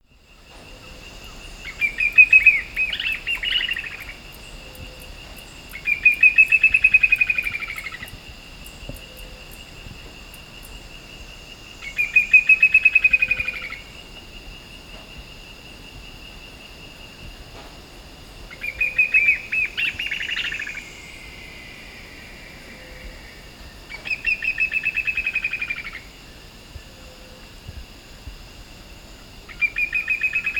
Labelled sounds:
Dusky Antbird (Cercomacroides tyrannina)
- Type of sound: song
- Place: Brownsberg Natuurpark, Brokopondo, Suriname
- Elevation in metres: 480
- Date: 2017-03-10 15:24